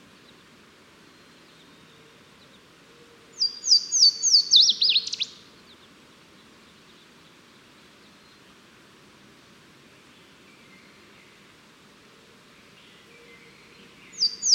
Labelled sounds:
Louisiana Waterthrush (Parkesia motacilla)
- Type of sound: song
- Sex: male
- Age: adult
- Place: Cow Path Lane, Hollis, Hillsborough County, New Hampshire, United States
- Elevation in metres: 90
- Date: 2021-05-21 06:00